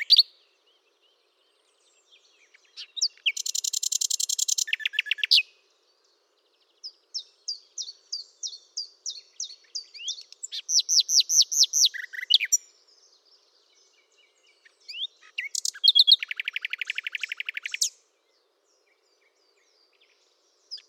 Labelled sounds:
Common Nightingale (Luscinia megarhynchos)
- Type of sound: song